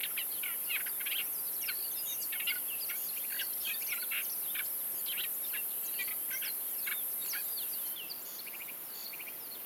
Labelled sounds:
Olive-tree Warbler (Hippolais olivetorum)
- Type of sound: song
- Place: Mkhuze Game Reserve, KwaZulu-Natal, South Africa
- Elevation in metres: 120
- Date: 2018-12-27 06:00
- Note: Bird singing from a small bush in savanna with a lush grass layer and many small woody bushes. including many Dichrostachys cinerea, and some larger trees such as marula Sclerocarya birrea. Same individual as XC449687